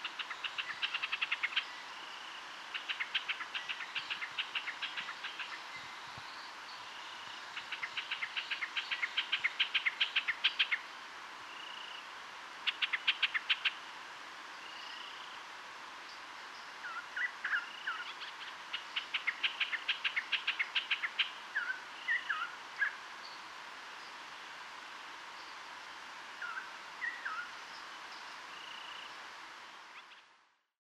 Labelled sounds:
Stripe-faced Greenbul (Arizelocichla striifacies)
- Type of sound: song